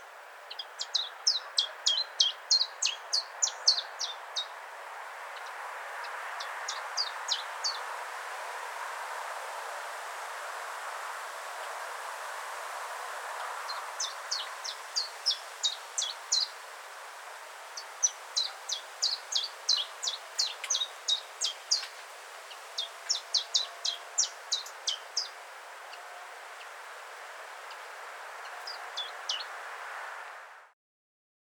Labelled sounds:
Common Chiffchaff (Phylloscopus collybita)
- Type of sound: subsong